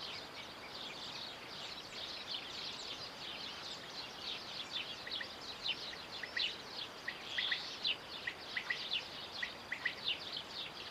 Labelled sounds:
Common Quail (Coturnix coturnix)
- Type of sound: song